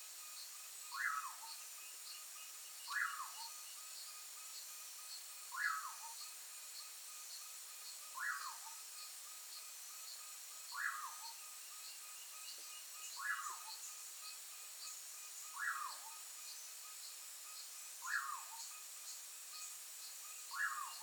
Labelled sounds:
Pauraque (Nyctidromus albicollis)
- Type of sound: song